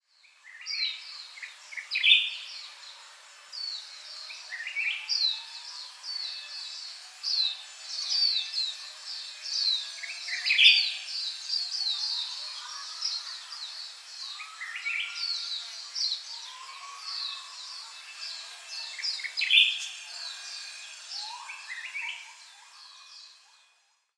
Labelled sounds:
Blue-winged Leafbird (Chloropsis moluccensis)
- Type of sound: subsong
- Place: Tambon Hin Tung, Amphoe Mueang Nakhon Nayok, Chang Wat Nakhon Nayok, Thailand
- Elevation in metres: 750
- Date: 2019-03-21 09:00